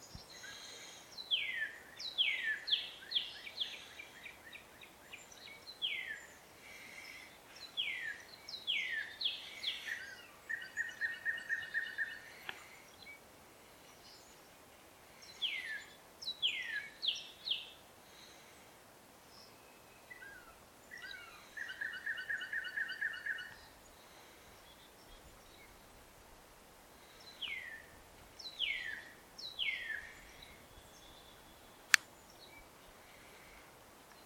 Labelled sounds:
Northern Cardinal (Cardinalis cardinalis)
- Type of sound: song
- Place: Miami Township (near Cleves), Hamilton County, Ohio, United States
- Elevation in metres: 240
- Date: 2022-03-09 13:21
- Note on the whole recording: Bird singing in riparian habitat